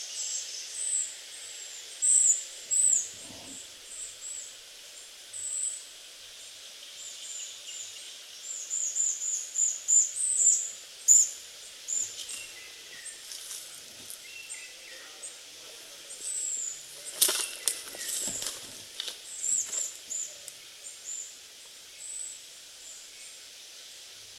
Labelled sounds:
Tit Berrypecker (Oreocharis arfaki)
- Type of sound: call